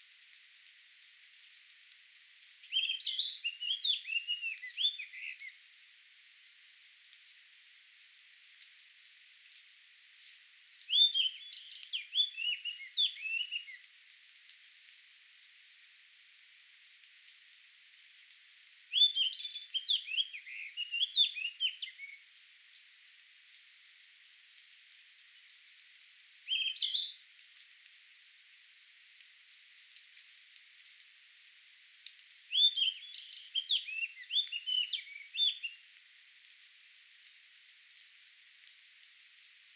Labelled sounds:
Green-backed Flycatcher (Ficedula elisae)
- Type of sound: song